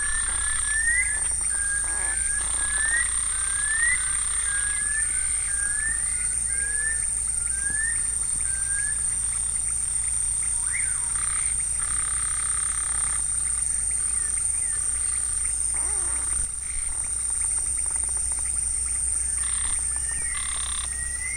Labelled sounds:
Uniform Crake (Amaurolimnas concolor)
- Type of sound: song
- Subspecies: castaneus
- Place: Estrada Perdida, Parque Nacional do Viruá, Caracaraí, Roraima, Brazil
- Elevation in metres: 50
- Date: 2015-07-14 18:30
- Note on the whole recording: Response to playback, in flooded campinarana woodland, initially vocalised spontaneously, we played back but the birds only responded 15 minutes later. First record for the Park